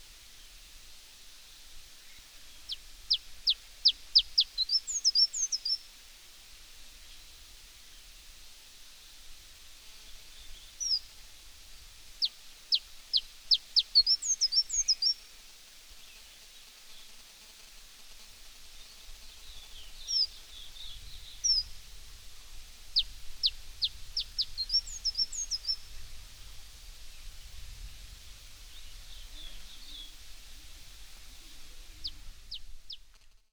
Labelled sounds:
Malachite Sunbird (Nectarinia famosa)